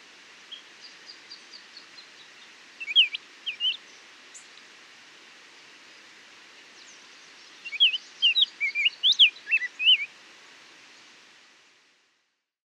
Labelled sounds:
Black-backed Grosbeak (Pheucticus aureoventris)
- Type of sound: song